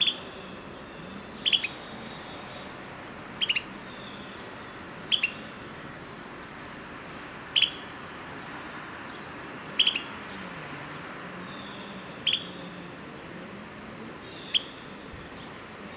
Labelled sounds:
Carolina Wren (Thryothorus ludovicianus)